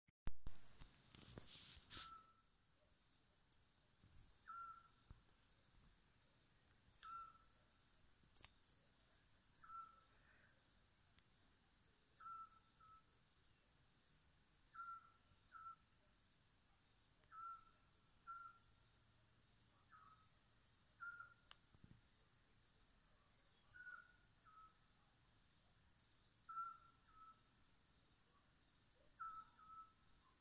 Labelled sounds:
Eurasian Scops Owl (Otus scops)
- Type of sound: call
- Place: Albeștii Pământeni, Comuna Albeștii de Argeș, Județul Argeș, Romania
- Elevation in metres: 500
- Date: 2020-05-08 22:00